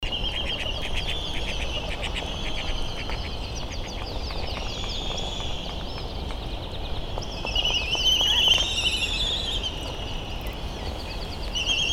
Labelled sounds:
Laysan Duck (Anas laysanensis)
- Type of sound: call
- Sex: female, male
- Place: Sand Island Midway Atoll, United States
- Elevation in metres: 10
- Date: 2012-03-18 07:32
- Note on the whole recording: Laysan duck soundscape ... parabolic